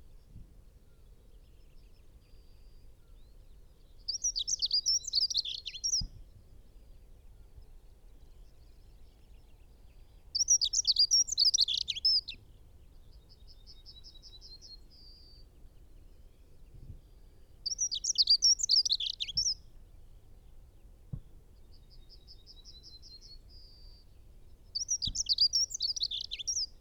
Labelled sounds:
Dunnock (Prunella modularis)
- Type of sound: song